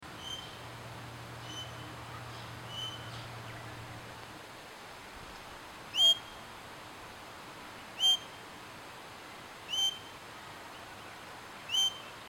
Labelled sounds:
Australian King Parrot (Alisterus scapularis)
- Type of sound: call
- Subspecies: scapularis
- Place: Kambah, Australian Capital Territory, Australia
- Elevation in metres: 600
- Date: 2016-06-29 09:00
- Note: Two birds calling from trees in a park